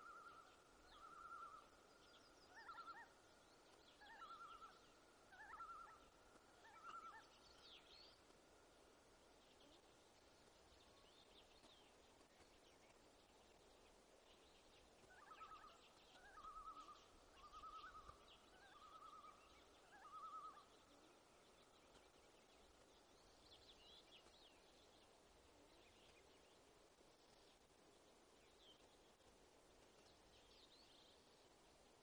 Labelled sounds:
Common Loon (Gavia immer)
- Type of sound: call